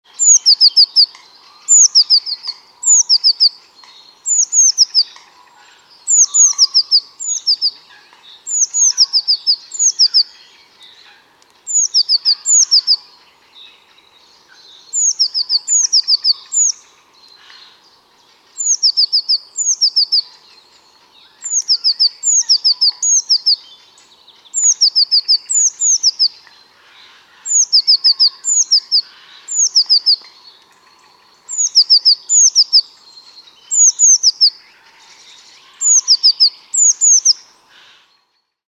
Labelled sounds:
Eurasian Blue Tit (Cyanistes caeruleus)
- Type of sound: song
- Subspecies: caeruleus
- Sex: male
- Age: adult
- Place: Złotoryja (near Kopacz), Powiat złotoryjski, Dolnośląskie, Poland
- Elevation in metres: 180
- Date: 2022-04-16 16:00